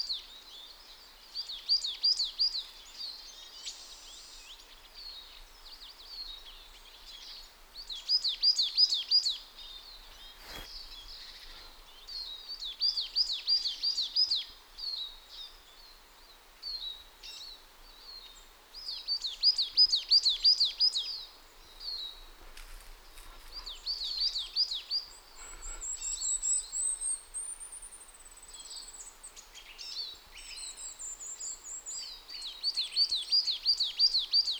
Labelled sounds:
Coal Tit (Periparus ater)